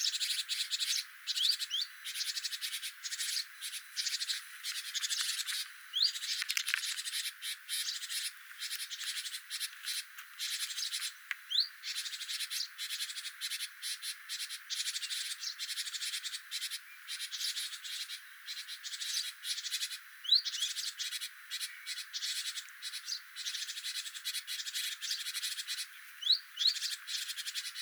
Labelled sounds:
Great Tit (Parus major)
- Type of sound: alarm call